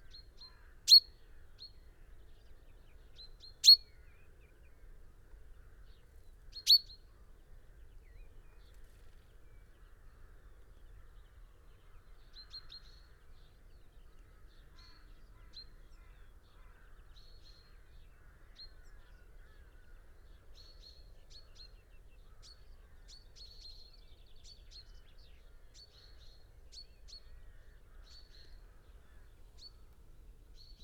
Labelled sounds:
Common Chaffinch (Fringilla coelebs)
- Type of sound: song